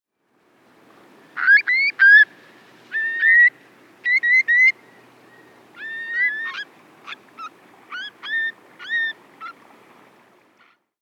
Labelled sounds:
Eurasian Curlew (Numenius arquata)
- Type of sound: flight call
- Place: Druridge Pools, Northumberland, United Kingdom
- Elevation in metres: 0
- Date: 1997-09-28 07:00
- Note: flight call autumn